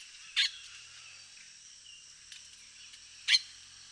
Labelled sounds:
Spot-breasted Oriole (Icterus pectoralis)
- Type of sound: call
- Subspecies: pectoralis
- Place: Ventanilla, Mazunte, Santa María Tonameca, Oaxaca, Mexico
- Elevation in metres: 60
- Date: 2021-01-08 07:30